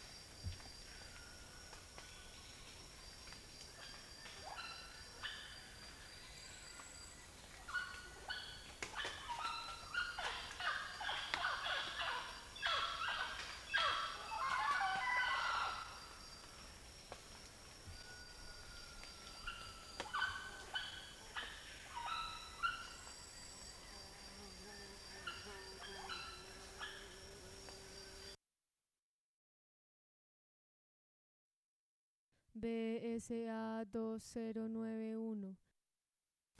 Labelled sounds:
Southern Mealy Amazon (Amazona farinosa)